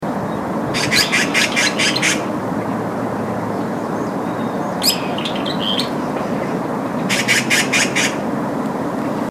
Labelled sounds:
Oriental Magpie (Pica serica)
- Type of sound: call
- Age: adult
- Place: Inwangsan Trail, Seoul, South Korea
- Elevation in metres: 110
- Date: 2016-04-01 08:40
- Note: Recorded with iPhone SE